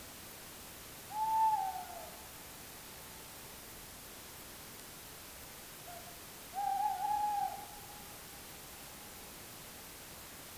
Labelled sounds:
Tawny Owl (Strix aluco)
- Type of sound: song
- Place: Grande-Rivière Château, Jura, Bourgogne-Franche-Comté, France
- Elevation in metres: 900
- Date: 2021-03-25 06:30